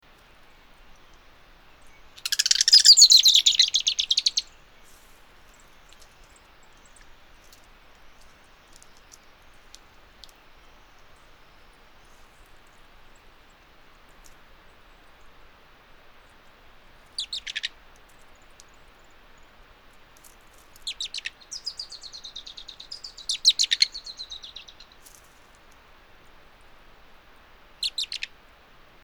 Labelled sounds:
Marcapata Spinetail (Cranioleuca marcapatae)
- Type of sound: duet, song
- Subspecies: marcapatae
- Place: Carrizales, Abra Malaga Area, Cusco, Peru
- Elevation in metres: 3500
- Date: 2011-03-24 08:00
- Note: in response to playback; duet from a pair of birds, then song from one bird with quieter calls in the background from the other